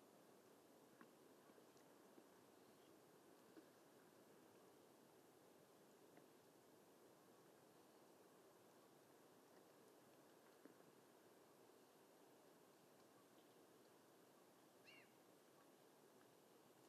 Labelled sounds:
Arizona Woodpecker (Leuconotopicus arizonae)
- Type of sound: drumming